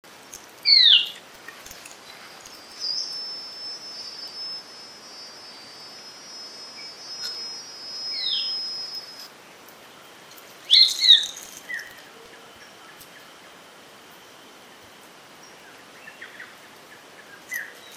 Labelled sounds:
Band-tailed Manakin (Pipra fasciicauda)
- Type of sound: song
- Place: Britânia, Goiás, Brazil
- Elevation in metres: 280
- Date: 2018-08-25 9:24